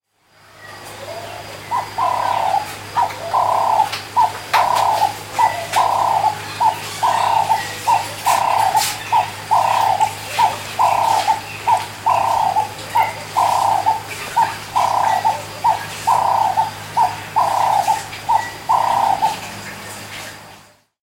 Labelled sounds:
Ring-necked Dove (Streptopelia capicola)
- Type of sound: song
- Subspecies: damarensis
- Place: Ngamiland South District, North West, Botswana
- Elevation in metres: 950
- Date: 2014-02-12 8:10